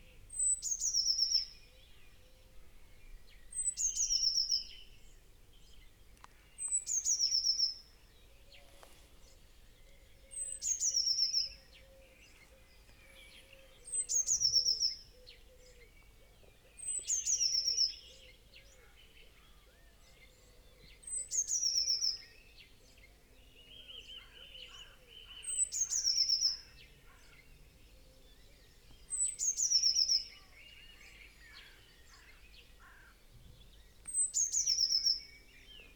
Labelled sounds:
Eurasian Blue Tit (Cyanistes caeruleus)